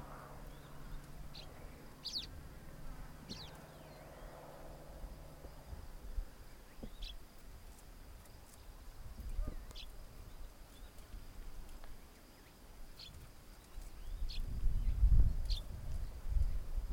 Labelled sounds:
Yemen Serin (Crithagra menachensis)